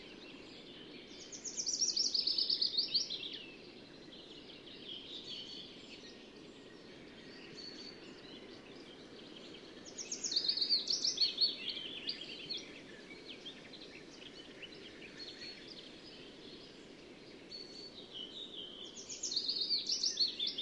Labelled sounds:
Willow Warbler (Phylloscopus trochilus)
- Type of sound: song
- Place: Sandemar, Sweden
- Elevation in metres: 15
- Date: 2012-05-22